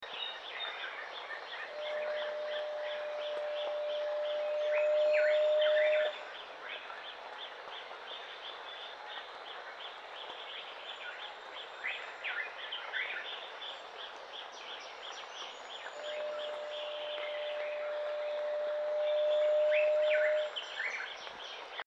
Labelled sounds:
Buff-spotted Flufftail (Sarothrura elegans)
- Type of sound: song
- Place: Lake Kashiba Area, Mpongwe, Copperbelt Province, Zambia
- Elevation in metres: 1200
- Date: 2020-02-24